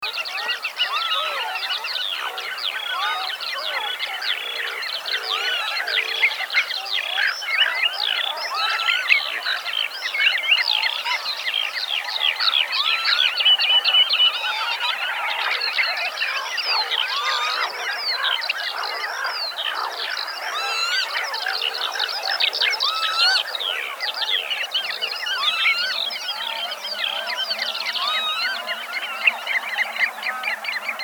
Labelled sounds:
Eurasian Skylark (Alauda arvensis)
- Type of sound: call
- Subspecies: dulcivox
- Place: Bayankhongor, Mongolia
- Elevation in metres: 1300
- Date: 2017-05-29 06:47